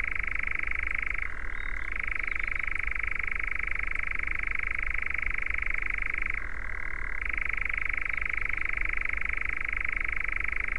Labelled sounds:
European Nightjar (Caprimulgus europaeus)
- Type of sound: song